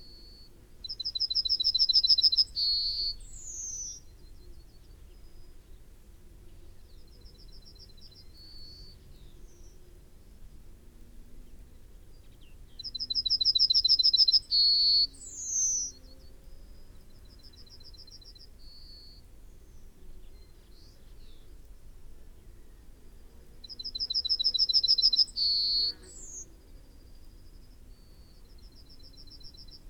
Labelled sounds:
Yellowhammer (Emberiza citrinella)
- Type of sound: song